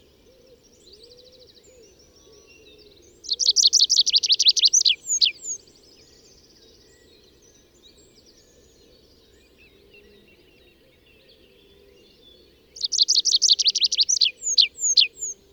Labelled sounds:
Tree Pipit (Anthus trivialis)
- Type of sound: song